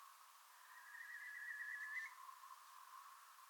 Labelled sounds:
Eurasian Whimbrel (Numenius phaeopus)
- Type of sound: nocturnal flight call
- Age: adult
- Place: Ireland, Cork, County Cork
- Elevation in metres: 160
- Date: 2020-09-27 01:30